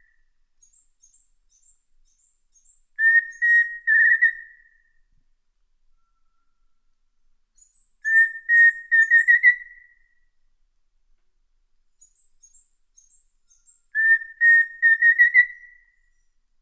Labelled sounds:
Pheasant Cuckoo (Dromococcyx phasianellus)
- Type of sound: song